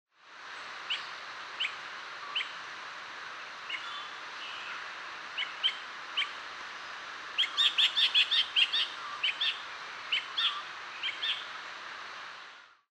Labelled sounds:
Square-tailed Bulbul (Hypsipetes ganeesa)